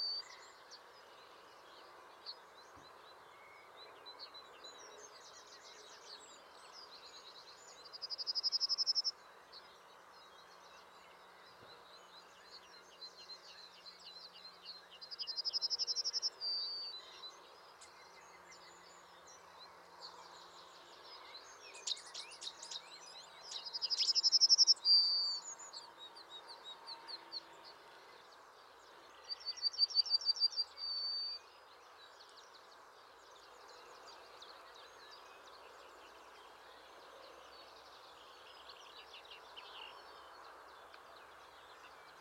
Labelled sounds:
Yellowhammer (Emberiza citrinella)